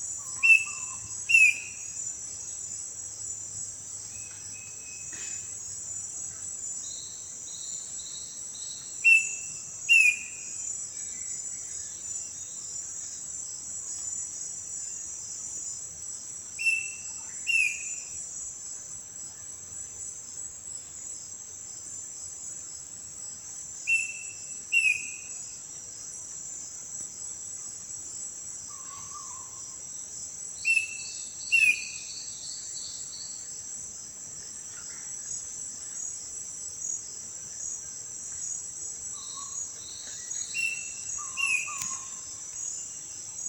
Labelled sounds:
Chestnut-backed Antbird (Poliocrania exsul)
- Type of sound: song